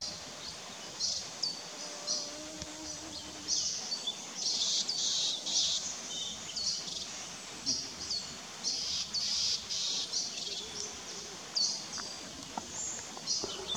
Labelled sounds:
Algerian Nuthatch (Sitta ledanti)
- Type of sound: call
- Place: Bouafrane, Jijel Province, Algeria
- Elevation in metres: 950
- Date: 2018-06-02 09:36